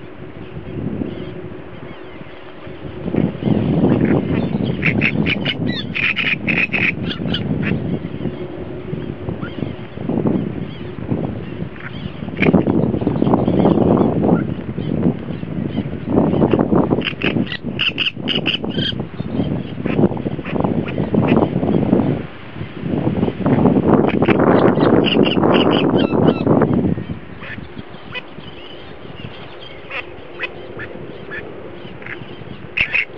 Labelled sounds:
Great Reed Warbler (Acrocephalus arundinaceus)
- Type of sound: song